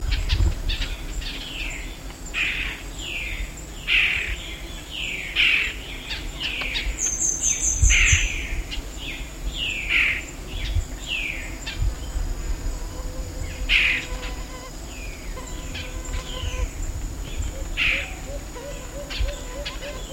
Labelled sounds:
Varied Triller (Lalage leucomela)
- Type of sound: song
- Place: Kei Kecil, (Taman Angrek, near Desidula), Indonesia
- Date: 1998-03-28